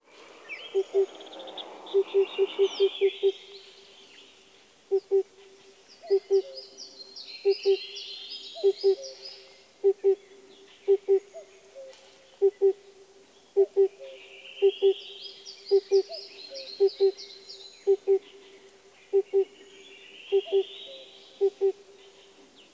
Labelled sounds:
Oriental Cuckoo (Cuculus optatus)
- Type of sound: song
- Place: Mirnoye, Turukhansky District, Krasnoyarsk Krai, Russian Federation
- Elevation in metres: 20
- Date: 2017-06-01 01:00